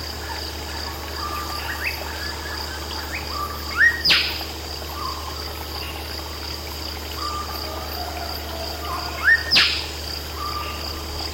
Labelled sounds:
Black-sided Robin (Poecilodryas hypoleuca)
- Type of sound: song